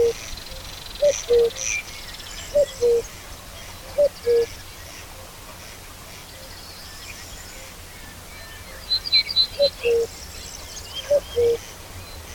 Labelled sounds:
Common Cuckoo (Cuculus canorus)
- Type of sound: song